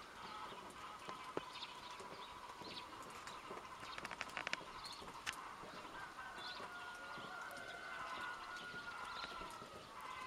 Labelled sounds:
House Sparrow (Passer domesticus)